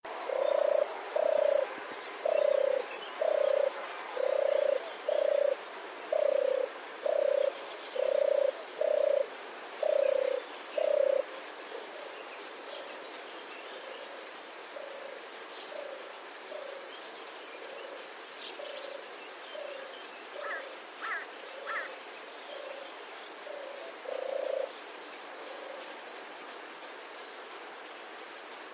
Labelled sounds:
European Turtle Dove (Streptopelia turtur)
- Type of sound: song
- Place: Müntschemier, Erlach, Bern, Switzerland
- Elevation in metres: 460
- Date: 2017-07-08 09:00